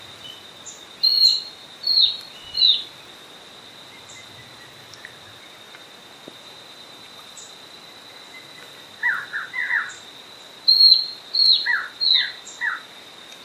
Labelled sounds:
Rufous Casiornis (Casiornis rufus)
- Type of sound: song
- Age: adult
- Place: Goiânia, Goiás, Fazenda Lageado, Brazil
- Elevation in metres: 900
- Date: 2021-06-03 6:39